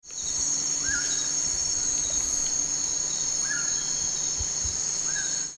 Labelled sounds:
White-winged Potoo (Nyctibius leucopterus)
- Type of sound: call
- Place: Régina, Montagne tortue, French Guiana
- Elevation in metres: 60
- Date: 2010-09-09
- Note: at dawn, in response to playback